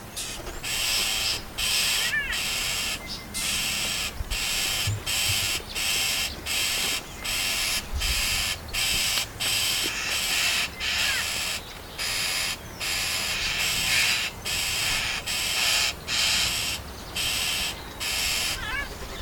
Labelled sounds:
Greater Blue-eared Starling (Lamprotornis chalybaeus)
- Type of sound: alarm call
- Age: adult
- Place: Lower Sabie Restcamp, Kruger NP, Mpumalanga, South Africa
- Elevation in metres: 170
- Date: 2019-10-27 14:00
- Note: Calls given from a mixed mob flock, formed around a Pearl-spotted Owlet